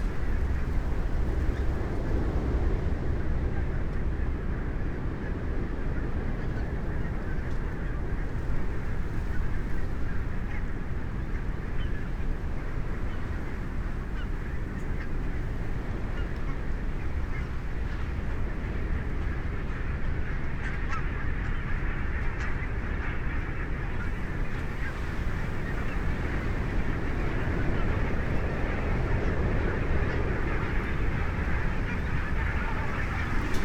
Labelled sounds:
Barnacle Goose (Branta leucopsis)